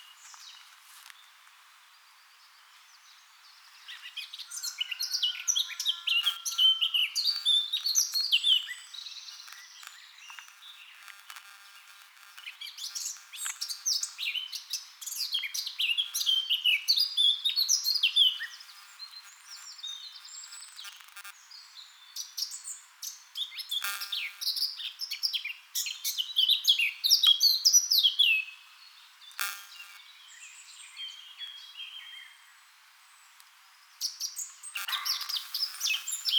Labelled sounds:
Eurasian Blackcap (Sylvia atricapilla)
- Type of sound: song